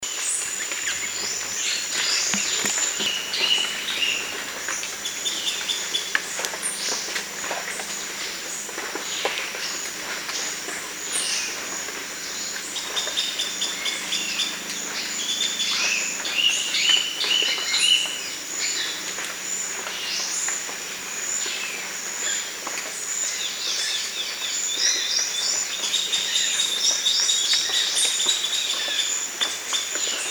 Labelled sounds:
Zimmer's Flatbill (Tolmomyias assimilis)
- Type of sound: call, song
- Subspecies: calamae
- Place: Guajará-Mirim, RO. c.20 km SE of Pakaas Palafitas Lodge, Brazil
- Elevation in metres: 130
- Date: 2003-03-27 07:05
- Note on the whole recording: Terra firme forest fragment. Song and 'pic pic' call